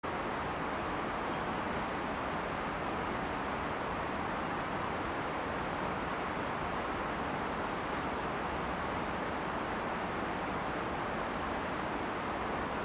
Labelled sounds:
Goldcrest (Regulus regulus)
- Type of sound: call
- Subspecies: buturlini
- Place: Elbrusskiy rayon, Kabardino-Balkarskaya Republits, Russian Federation
- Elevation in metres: 2300
- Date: 2016-10-11 10:00